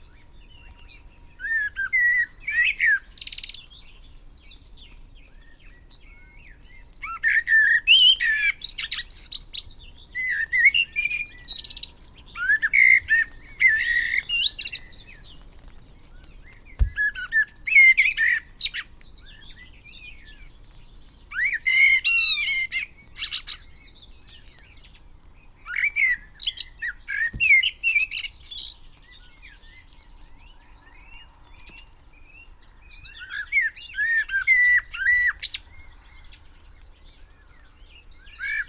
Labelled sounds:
Common Blackbird (Turdus merula)
- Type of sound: song